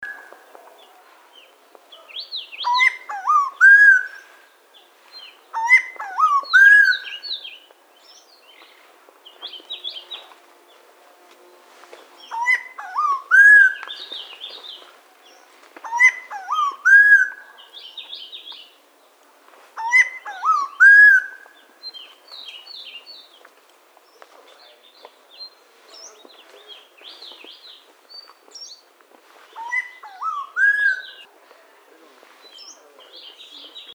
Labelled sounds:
Spotted Laughingthrush (Ianthocincla ocellata)
- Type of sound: song
- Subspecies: artemisiae
- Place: Emeishan, temple trail at 2400m, Sichuan, China
- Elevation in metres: 2400
- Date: 2014-05-27 18:14